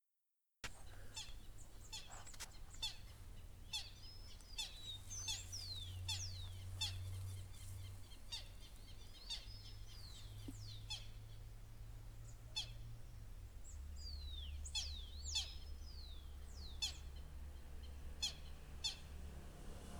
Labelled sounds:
Southern Lapwing (Vanellus chilensis)
- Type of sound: song
- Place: Guarne, Antioquia, Colombia
- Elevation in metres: 2400
- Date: 2013-11-11 08:09
- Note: Alone in the grass